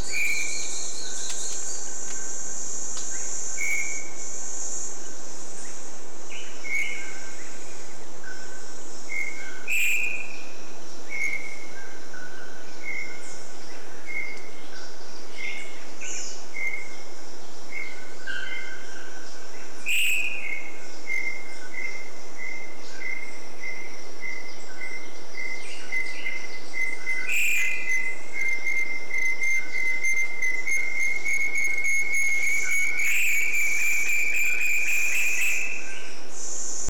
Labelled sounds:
Brown Tinamou (Crypturellus obsoletus)
- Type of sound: Song